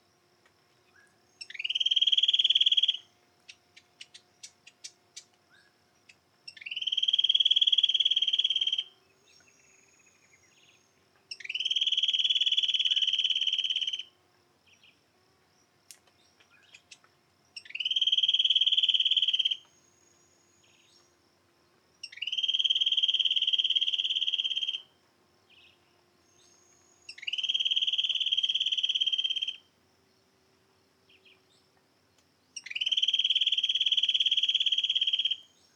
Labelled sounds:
Trilling Gnatwren (Ramphocaenus melanurus)